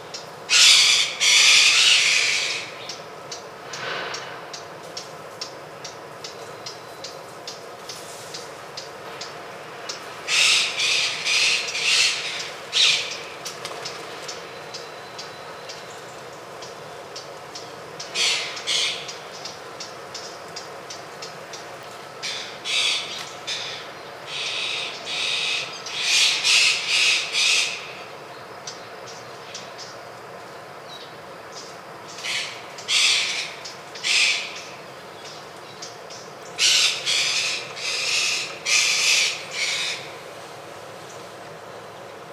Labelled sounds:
Rose-ringed Parakeet (Psittacula krameri)